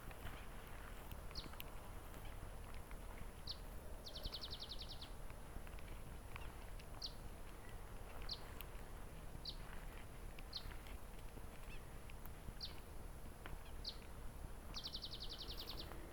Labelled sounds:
Eastern Bonelli's Warbler (Phylloscopus orientalis)
- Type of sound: call, song
- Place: Akseki, Antalya, Turkey
- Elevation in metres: 1100
- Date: 2012-05-12 14:30
- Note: calls seem to be included into song (see also article in DB from 2011; Groenendijk&Luijendijk)